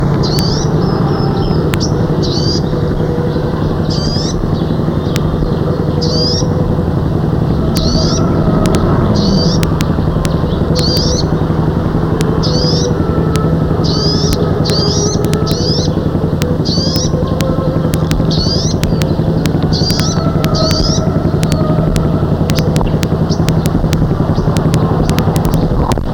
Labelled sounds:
Olive-backed Sunbird (Cinnyris jugularis)
- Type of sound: call
- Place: Kuta Beach, Bali, Indonesia
- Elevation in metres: 10
- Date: 1997-08-17
- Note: Hotel generator in background